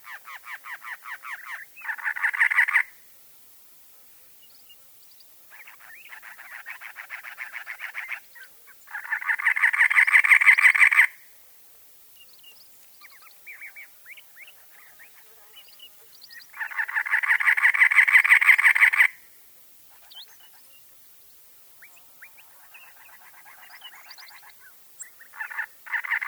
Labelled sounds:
Cactus Wren (Campylorhynchus brunneicapillus)
- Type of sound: song